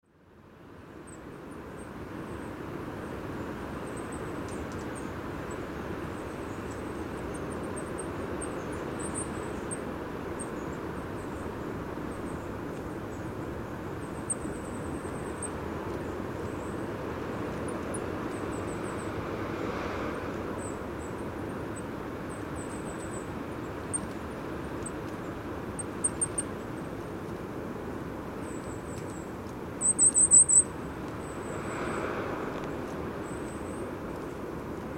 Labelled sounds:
Goldcrest (Regulus regulus)
- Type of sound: call
- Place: Pilat Natural Regional Park (near Doizieux), Loire, Auvergne-Rhône-Alpes, France
- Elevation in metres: 1300
- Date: 2019-12-26 16:30